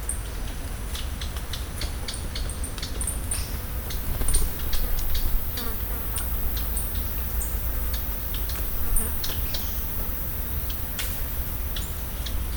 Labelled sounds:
Grey-headed Tanager (Eucometis penicillata)
- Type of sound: call